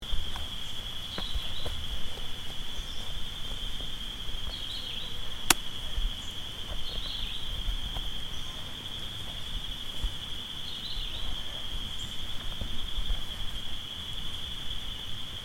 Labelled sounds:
Rufous-naped Greenlet (Pachysylvia semibrunnea)
- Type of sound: song
- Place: Andes, Heliconia, Antioquia, Colombia
- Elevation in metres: 1900
- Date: 2017-07-02 07:00
- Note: Same individual as XC494308. Second cut